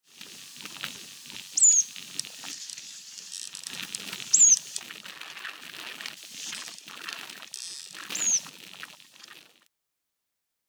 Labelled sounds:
Red-throated Pipit (Anthus cervinus)
- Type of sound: flight call
- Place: Gmina Dąbrówka (near Dąbrówka), powiat wołomiński, Mazowieckie, Poland
- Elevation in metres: 50
- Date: 2020-10-19 11:00
- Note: three birds scared out in the field after the grain was cut